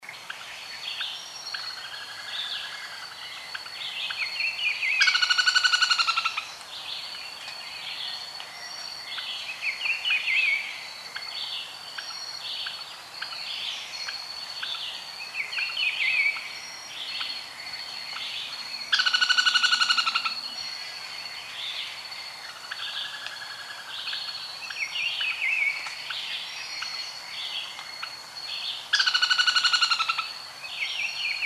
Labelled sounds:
Sepia-capped Flycatcher (Leptopogon amaurocephalus)
- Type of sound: call, dawn song
- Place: Serra do Ouro, Estação Ecológica de Murici, Murici, Alagoas, Brazil
- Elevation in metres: 440
- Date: 2002-10-13 5:00
- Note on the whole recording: DCB 432-2, often flapped his wings while singing